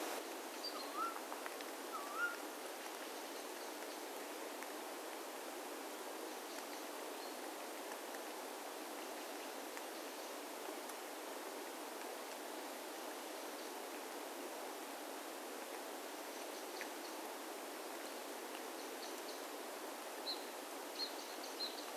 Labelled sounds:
Eurasian Jay (Garrulus glandarius)
- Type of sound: call
- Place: Augsburg, Haunstetten-Ost, Siebentischwald, Germany
- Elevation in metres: 500
- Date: 2016-01-01 08:30
- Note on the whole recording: "buzzard call & Rätschen" - in mixed forest -- sound was trapped